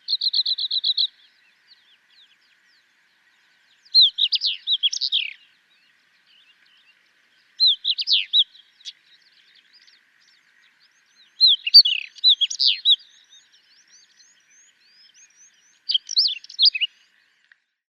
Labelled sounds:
Sykes's Lark (Galerida deva)
- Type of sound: song